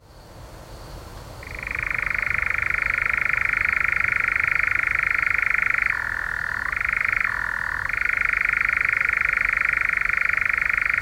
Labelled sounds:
European Nightjar (Caprimulgus europaeus)
- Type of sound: song
- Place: Hesse (near Viernheim), Darmstadt, Hessen, Germany
- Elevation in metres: 100
- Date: 2017-05-20 22:30
- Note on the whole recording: wing-clapping at the end, high pass filter used